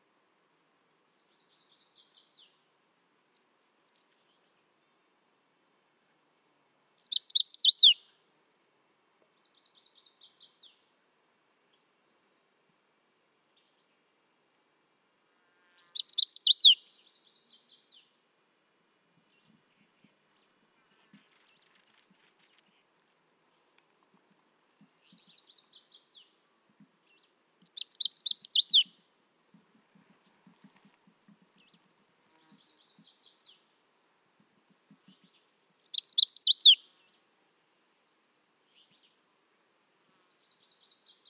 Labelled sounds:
Magnolia Warbler (Setophaga magnolia)
- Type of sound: song